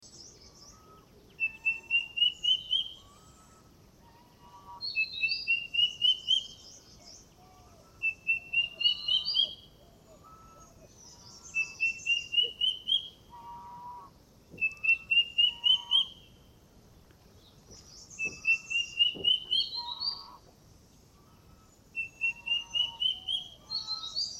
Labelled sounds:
Fork-tailed Drongo-Cuckoo (Surniculus dicruroides)
- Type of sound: call
- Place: Tashiding, West Sikkim, India
- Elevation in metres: 1400
- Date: 2016-05-07 08:02